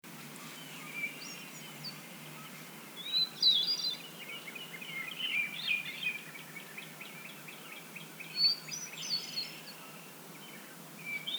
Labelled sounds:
Hermit Thrush (Catharus guttatus)
- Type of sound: call, song
- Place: Elsen's Hill, DuPage County, Illinois, United States
- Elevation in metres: 240
- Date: 2017-04-02 08:41